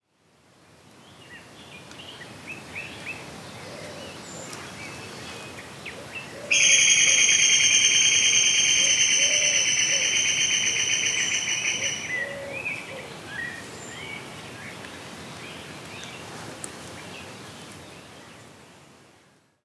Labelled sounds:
Iberian Green Woodpecker (Picus sharpei)
- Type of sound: call
- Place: Ribeira da Assêca - Ponte São Domingos, Tavira, Faro, Portugal
- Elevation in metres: 10
- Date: 2020-05-28 20:35